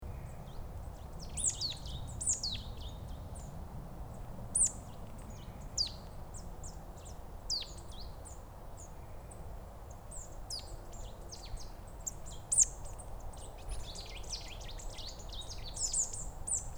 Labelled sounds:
Marsh Tit (Poecile palustris)
- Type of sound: call, song, subsong
- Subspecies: dresseri
- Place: East Northamptonshire District, Northamptonshire, England, United Kingdom
- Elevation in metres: 90
- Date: 2022-11-30 10:00
- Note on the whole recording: Series of calls, followed by subsong then song, given by group of three birds low in canopy and accompanied by some display